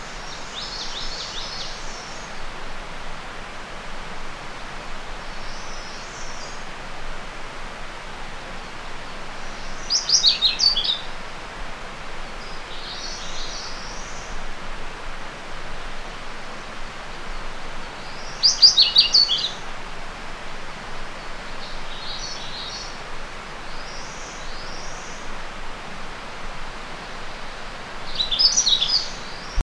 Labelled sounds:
Alström's Warbler (Phylloscopus soror)
- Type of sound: song
- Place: Foping Nature Reserve, Qinling Mountains, Shaanxi, China
- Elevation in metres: 1650
- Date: 2012-05-23 11:30
- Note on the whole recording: Not seen ID based entirely on vocalisation. Sympatric with S.omeiensis at this elevation. The song of soror is a little higher pitched (all notes above about 3,000 Hz) and without any trills